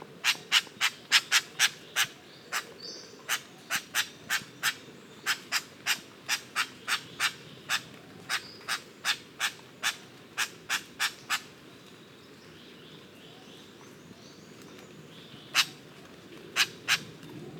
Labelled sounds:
Eastern Whipbird (Psophodes olivaceus)
- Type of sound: alarm call
- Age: juvenile
- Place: Upper Horseshoe Creek, Kyogle Council, New South Wales, Australia
- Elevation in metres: 1100
- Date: 2020-01-26 08:00